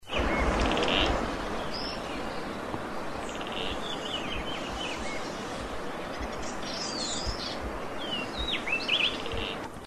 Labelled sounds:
Chestnut-crested Cotinga (Ampelion rufaxilla)
- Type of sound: song
- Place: Gocta, near Chachapoyas, Amazonas, Peru
- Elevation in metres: 1700
- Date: 2006-05-26 08:00